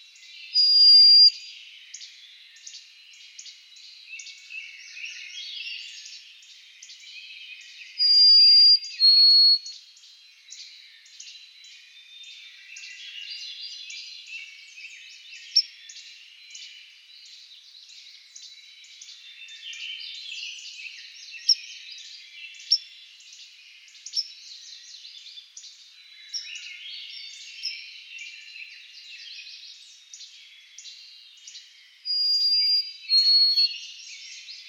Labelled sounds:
White-throated Sparrow (Zonotrichia albicollis)